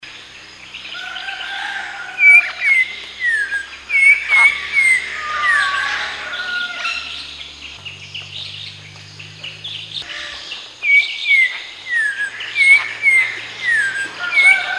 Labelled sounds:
White-headed Vanga (Artamella viridis)
- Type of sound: song
- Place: Ankarafantsika National Park, Mahajanga Province, Madagascar
- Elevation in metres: 110
- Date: 2013-12-03 05:30